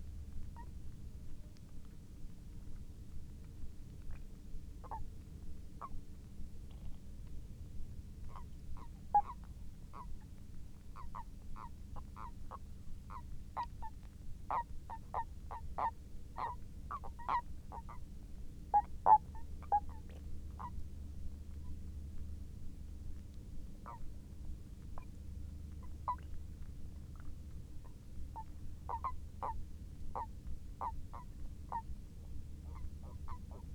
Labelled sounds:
Common Toad (Bufo bufo)
- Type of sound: advertisement call